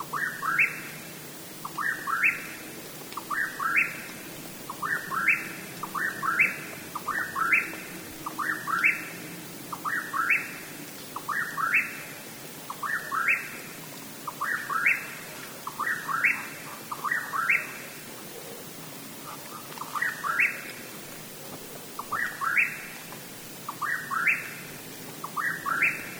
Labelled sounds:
Mexican Whip-poor-will (Antrostomus arizonae)
- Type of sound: song